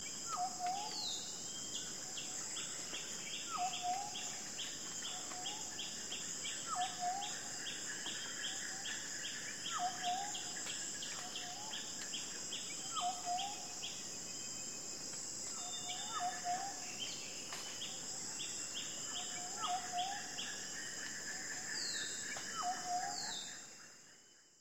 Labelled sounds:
Western Oriole (Oriolus brachyrynchus)
- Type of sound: song
- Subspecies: brachyrynchus
- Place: Parc National du Banco, Ivory Coast
- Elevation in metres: 30
- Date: 2019-12-17 09:00
- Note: Duet. Same birds as in XC513837